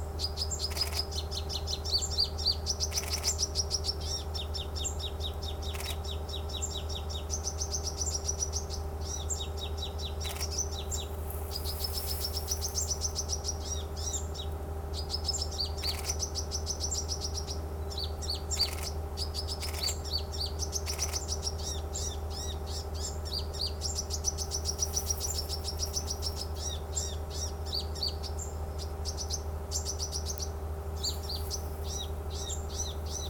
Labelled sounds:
Van Hasselt's Sunbird (Leptocoma brasiliana)
- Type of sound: call
- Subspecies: brasiliana
- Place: Pulau Perhentian Besar, Malaysia
- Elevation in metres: 2
- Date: 2019-06-03 08:30
- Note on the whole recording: Apparent pair around at least two young